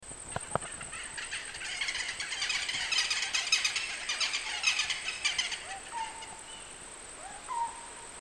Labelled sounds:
Black-headed Woodpecker (Picus erythropygius)
- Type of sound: chattering
- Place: Sangkrous Preychheu Community Forest, Cambodia
- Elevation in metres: 60
- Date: 2010-11-12 08:00
- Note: probably more than one bird calling